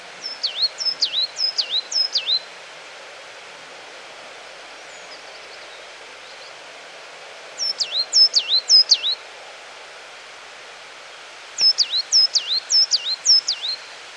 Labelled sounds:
Coal Tit (Periparus ater)
- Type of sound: call, song
- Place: Bavaria (near Bayrischzell), Oberbayern, Bayern, Germany
- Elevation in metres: 850
- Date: 2019-05-27 07:00